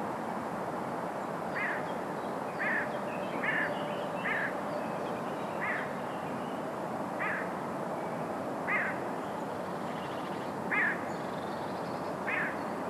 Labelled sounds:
Carrion Crow (Corvus corone)
- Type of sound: call